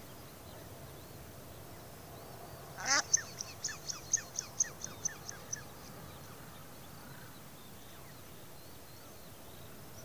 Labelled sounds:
Common Shelduck (Tadorna tadorna)
- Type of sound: flight call, nocturnal flight call
- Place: Coddstown, Wexford, County Wexford, Ireland
- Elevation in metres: 0
- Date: 2022-04-17 05:30